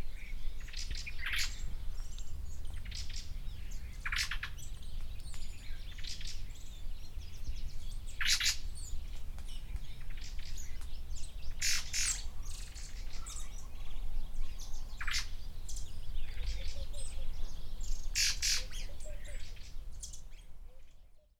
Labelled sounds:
Yemen Thrush (Turdus menachensis)
- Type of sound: call